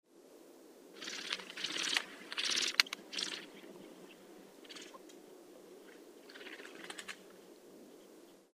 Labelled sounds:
Hazel Grouse (Tetrastes bonasia)
- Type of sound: flight call
- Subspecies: bonasia
- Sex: male
- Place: Gmina Dubeninki, gołdapski, warmińsko-mazurskie, Poland
- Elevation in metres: 170
- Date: 2018-01-26 13:00